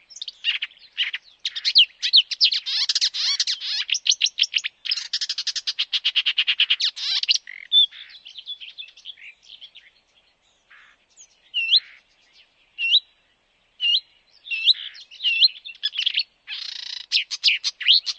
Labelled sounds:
Marsh Warbler (Acrocephalus palustris)